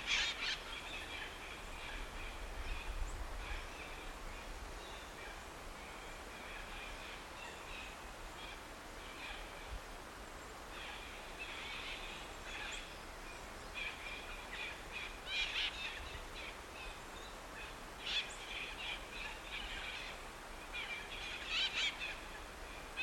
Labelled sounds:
Golden-plumed Parakeet (Leptosittaca branickii)
- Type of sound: call